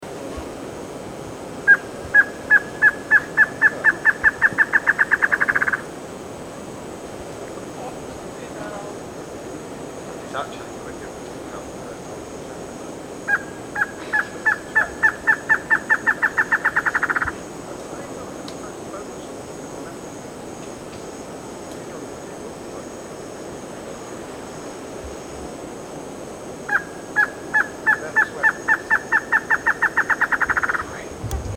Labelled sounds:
Natterer's Slaty Antshrike (Thamnophilus stictocephalus)
- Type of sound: song
- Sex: male
- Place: Machadinho D'Oeste, Rondônia, Brazil
- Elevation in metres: 110
- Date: 2018-07-25 07:00